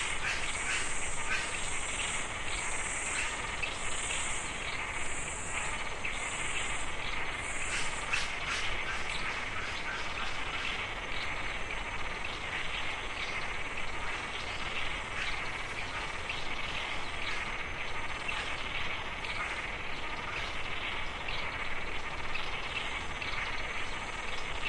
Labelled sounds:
Blue Manakin (Chiroxiphia caudata)
- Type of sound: song